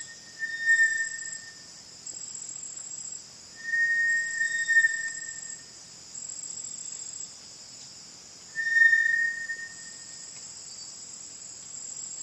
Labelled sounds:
Cinereous Tinamou (Crypturellus cinereus)